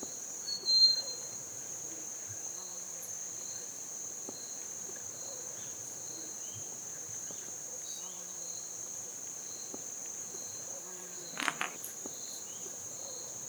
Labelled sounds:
Jameson's Wattle-eye (Platysteira jamesoni)